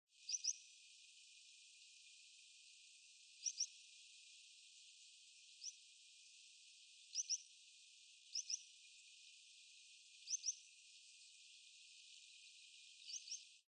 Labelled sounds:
Gouldian Finch (Chloebia gouldiae)
- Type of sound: call
- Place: Mornington Wildlife Sanctuary, Australia
- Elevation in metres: 200
- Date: 2012-06-12 05:54
- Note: Male calling from the top of a baobab tree, female was about 50 cm away